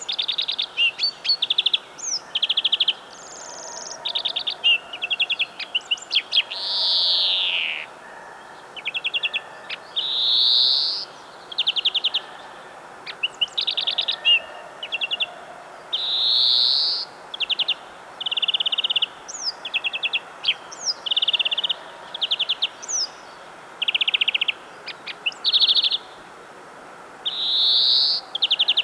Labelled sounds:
European Greenfinch (Chloris chloris)